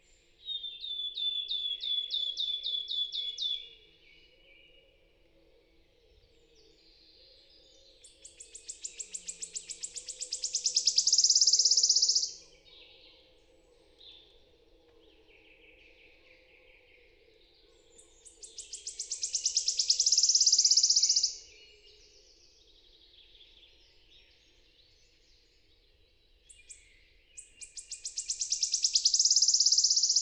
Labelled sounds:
Wood Warbler (Phylloscopus sibilatrix)
- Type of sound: song